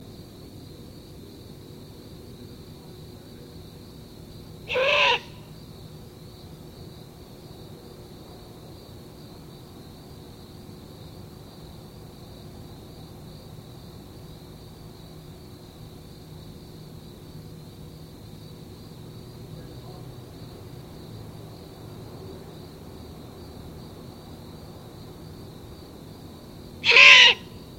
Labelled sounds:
Great Horned Owl (Bubo virginianus)
- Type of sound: begging call
- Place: East Loma Alta Drive, Altadena, Los Angeles County, California, United States
- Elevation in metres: 460
- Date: 2016-10-14 20:36